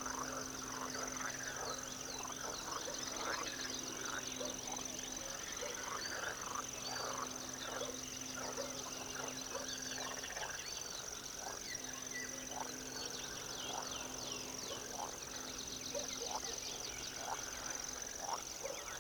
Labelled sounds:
Common Grasshopper Warbler (Locustella naevia)
- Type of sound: song